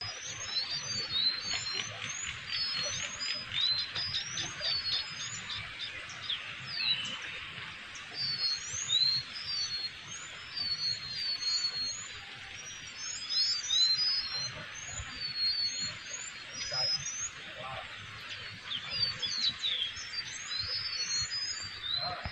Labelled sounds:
Southern Citril (Crithagra hyposticta)
- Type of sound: song
- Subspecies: hyposticta
- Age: adult
- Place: Mandegee farm, oloitoktok, Kenya
- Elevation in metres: 1500
- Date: 2020-11-11 8:41
- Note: a group of 8 birds on top of a small cordia sound amplified